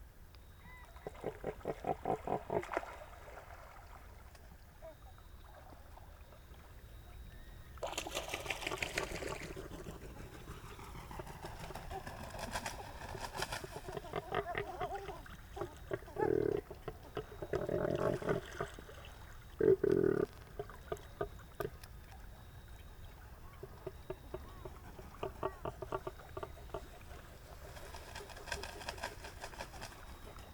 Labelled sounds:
Australian Pelican (Pelecanus conspicillatus)
- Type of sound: call
- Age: adult
- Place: Lake Alexandrina, near Poltalloch and Narrung Ferry, Coorong District Council, South Australia, Australia
- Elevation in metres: 0
- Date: 2020-02-01 22:00
- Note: The pelicans making the guttural croaking vocalisations were floating on the water of Lake Alexandrina, close to shore. The sounds of flight are what may be Black-faced Cormorants (?) taking off from the water nearby the pelicans to settle on the branches of a nearby tree with other birds of the same species